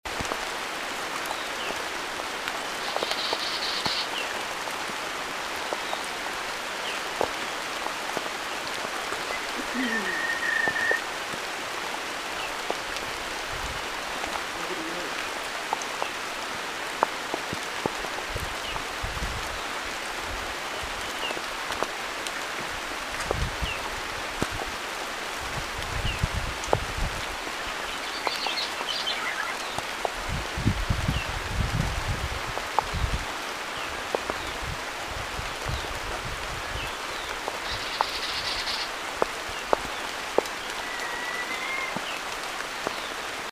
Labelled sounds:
White-rumped Robin (Peneothello bimaculata)
- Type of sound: song
- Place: Dablin Creek, Tabubil, Western Province, Papua New Guinea
- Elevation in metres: 1000
- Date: 2009-07-02 07:00
- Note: The mellow notes as well as the scratchy song near the end